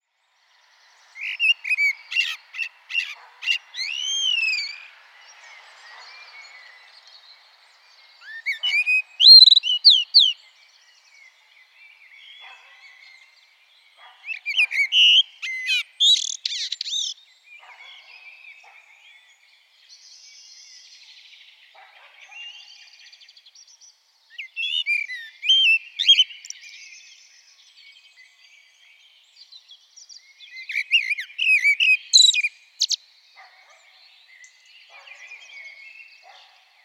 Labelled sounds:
Common Blackbird (Turdus merula)
- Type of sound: song
- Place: Paseo do Ameneiral, Bertamiráns, Ames, Galicia, Spain
- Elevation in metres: 30
- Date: 2024-03-16 06:00